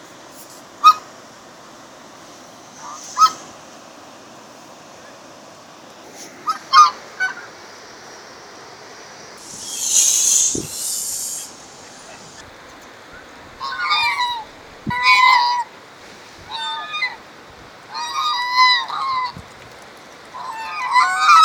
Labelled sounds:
Swan Goose (Anser cygnoides)
- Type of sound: call
- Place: Palazzolo sull'Oglio, Provincia di Brescia, Lombardia, Italy
- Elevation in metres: 150
- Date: 2017-09-24 18:30
- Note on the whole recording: A free pair on the river